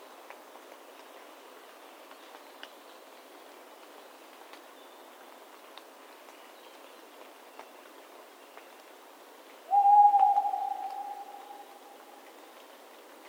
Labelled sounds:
Tawny Owl (Strix aluco)
- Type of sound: song